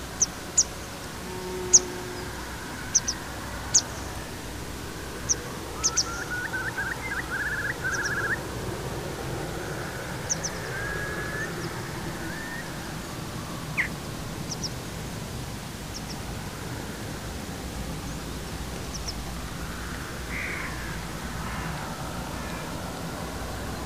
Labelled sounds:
Grey Wagtail (Motacilla cinerea)
- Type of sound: flight call